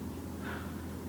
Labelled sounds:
Little Egret (Egretta garzetta)
- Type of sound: call, flight call
- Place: Abrantes NFC1, Portugal
- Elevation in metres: 160
- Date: 2018-10-31 22:30